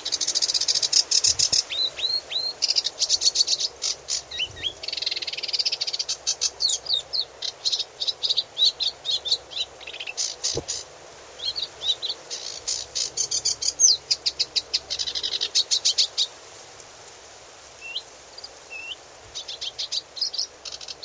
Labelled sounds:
Sedge Warbler (Acrocephalus schoenobaenus)
- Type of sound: song